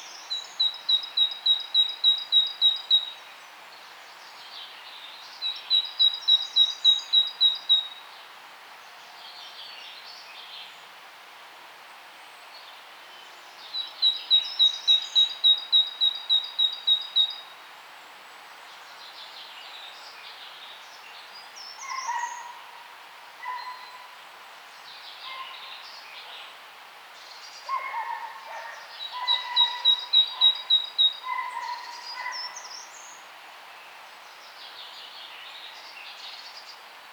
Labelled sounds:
Great Tit (Parus major)